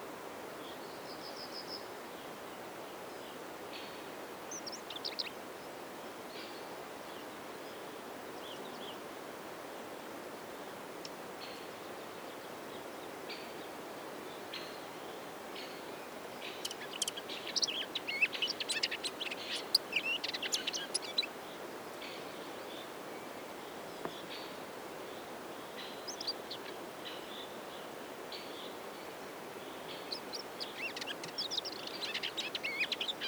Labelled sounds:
Lesser Whitethroat (Curruca curruca)
- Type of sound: subsong